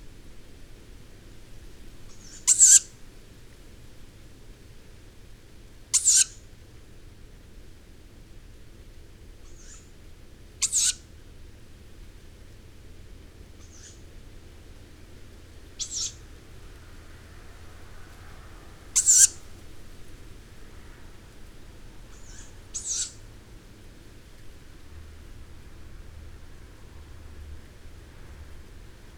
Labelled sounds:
Tawny Owl (Strix aluco)
- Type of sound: call